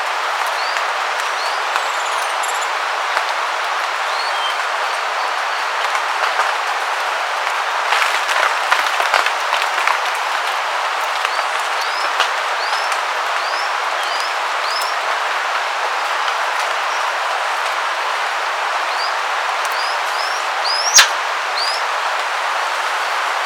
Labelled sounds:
Sickle-winged Guan (Chamaepetes goudotii)
- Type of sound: alarm notes